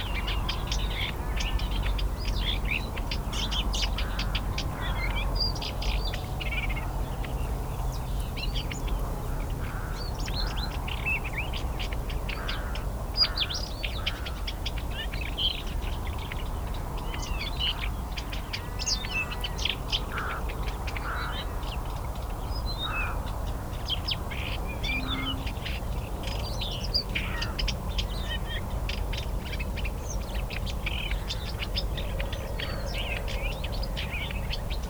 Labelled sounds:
Blyth's Reed Warbler (Acrocephalus dumetorum)
- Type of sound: song